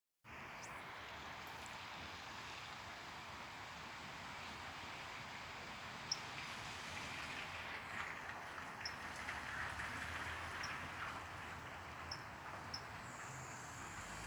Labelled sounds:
Yellow-streaked Warbler (Phylloscopus armandii)
- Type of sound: call
- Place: Gannan Zangzuzizhizhou, Gansu Sheng, China
- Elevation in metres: 2400
- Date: 2017-09-04 12:00
- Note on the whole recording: Constant calling bird next to the road, in some thick green bushes in a mountainous area (rocky, grass/bushes here and there, more vegetation around streams). Briefly seen a brownish bird, hence the thought that it must be some kind of bush warbler. Only the call of Cettia major sounds like the recording, but is still a bit different to my opinion